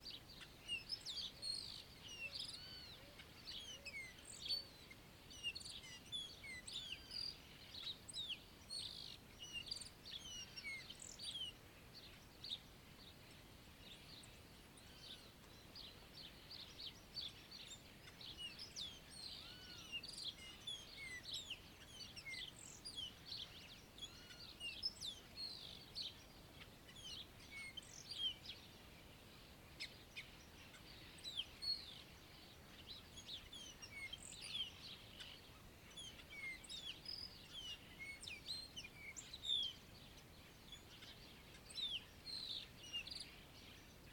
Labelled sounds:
Greyish Baywing (Agelaioides badius)
- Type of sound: call, song
- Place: Miramar, San Justo Department, Córdoba Province, Argentina
- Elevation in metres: 80
- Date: 2023-07-28 16:00